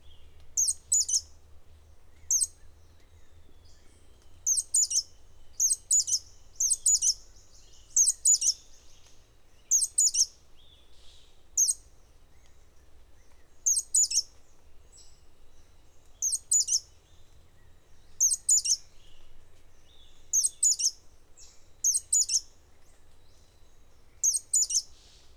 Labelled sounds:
Scale-throated Hermit (Phaethornis eurynome)
- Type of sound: song